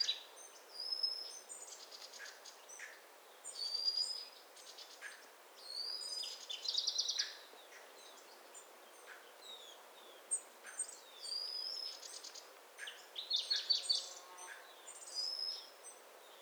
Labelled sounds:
Lady Amherst's Pheasant (Chrysolophus amherstiae)